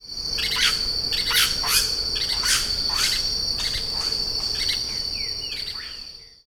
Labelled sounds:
Red-rumped Cacique (Cacicus haemorrhous)
- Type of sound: alarm call, call, flight call
- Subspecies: affinis
- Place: Paraje María Soledad, Dpto Gral Belgrano, Misiones, Argentina
- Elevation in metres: 340
- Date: 2014-10-11 07:30